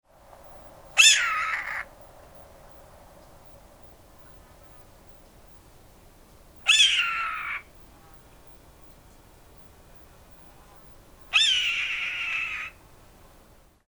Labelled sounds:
Steller's Jay (Cyanocitta stelleri)
- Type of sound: Imitation
- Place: Cash Prairie, Yakima Co., WA, United States
- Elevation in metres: 1815
- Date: 2009-08-23 14:20
- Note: Imitation of Red-tailed Hawk